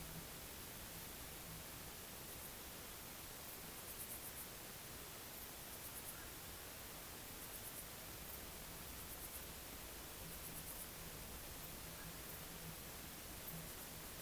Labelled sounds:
Black-crowned Night Heron (Nycticorax nycticorax)
- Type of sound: nocturnal flight call